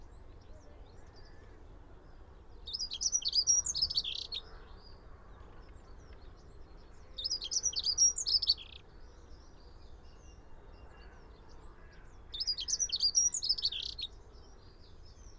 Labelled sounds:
Dunnock (Prunella modularis)
- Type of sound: song
- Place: Ryedale District (near West Lutton), North Yorkshire, England, United Kingdom
- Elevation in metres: 90
- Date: 2017-03-31 07:37